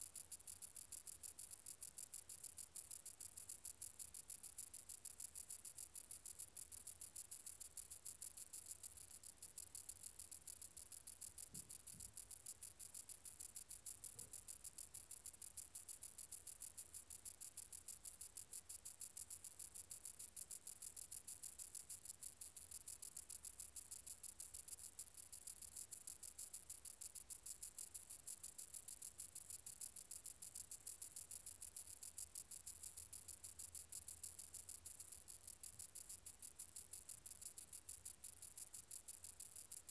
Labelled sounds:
Stripe-winged Grasshopper (Stenobothrus lineatus)
- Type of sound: courtship song